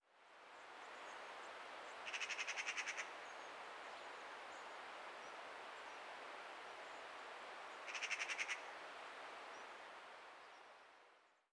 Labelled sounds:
Eurasian Magpie (Pica pica)
- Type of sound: call
- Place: Villablino (near Sosas de Laciana), León, Castile and León, Spain
- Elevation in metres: 1000
- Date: 2023-01-05 10:30